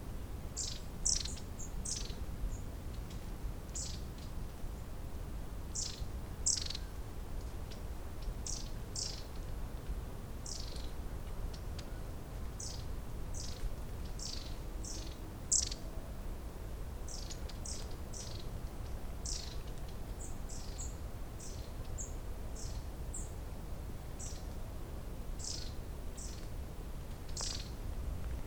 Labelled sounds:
Long-tailed Tit (Aegithalos caudatus)
- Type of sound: call